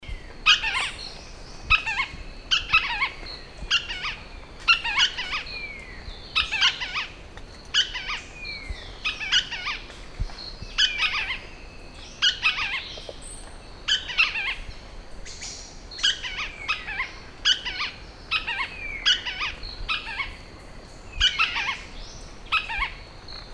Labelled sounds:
Ruddy Spinetail (Synallaxis rutilans)
- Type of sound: song
- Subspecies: rutilans
- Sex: female, male
- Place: Parauapebas, Para, Brazil
- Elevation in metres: 650
- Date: 2012-04-10 10:00